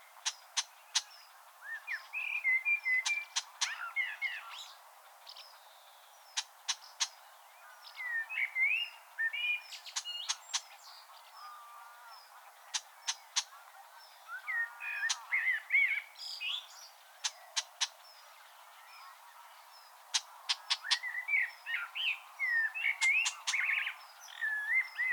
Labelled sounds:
Red-backed Shrike (Lanius collurio)
- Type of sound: alarm call